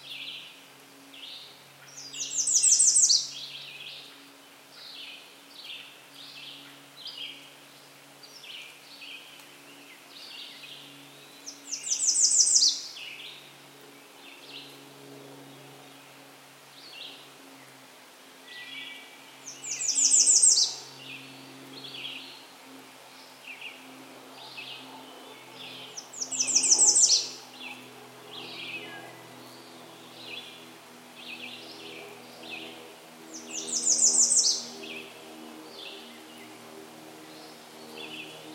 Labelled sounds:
American Redstart (Setophaga ruticilla)
- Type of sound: song